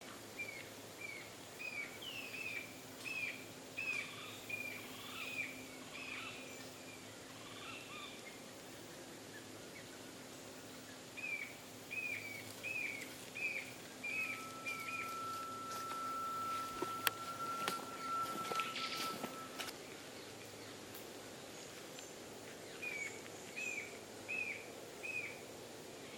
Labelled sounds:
Sclater's Antwren (Myrmotherula sclateri)
- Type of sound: song
- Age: adult
- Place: Sinop, Mato Grosso, Estrada Clotilde, Brazil
- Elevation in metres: 380
- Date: 2023-02-17 17:53
- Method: in the hand